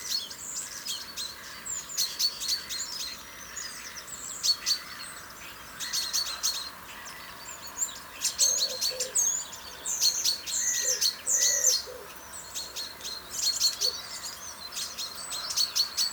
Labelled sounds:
Common Chaffinch (Fringilla coelebs)